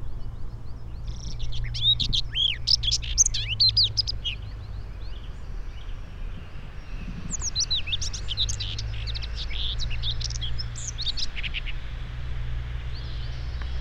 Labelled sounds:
Common Whitethroat (Curruca communis)